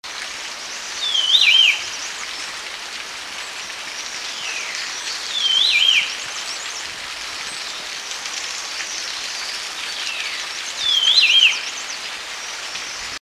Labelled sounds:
Scaly Laughingthrush (Trochalopteron subunicolor)
- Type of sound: call
- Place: Singhalila NP, Darjeeling, India
- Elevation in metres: 3000
- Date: 2009-05-04